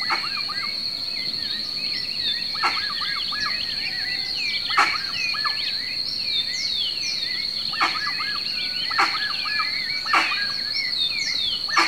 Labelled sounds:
Yungas Guan (Penelope bridgesi)
- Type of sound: call